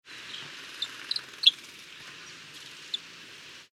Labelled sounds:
Long-tailed Silky-flycatcher (Ptiliogonys caudatus)
- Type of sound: call
- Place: Mirador de Quetzales, km70 Cerro de la Muerte, San José, Costa Rica
- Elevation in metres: 2750
- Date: 2010-03-18 07:30